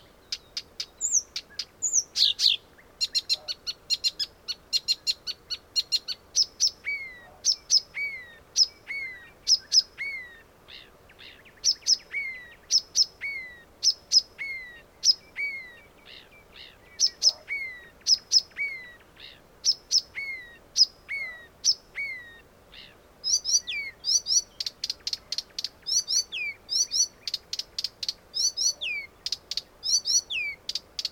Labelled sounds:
Blyth's Reed Warbler (Acrocephalus dumetorum)
- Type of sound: song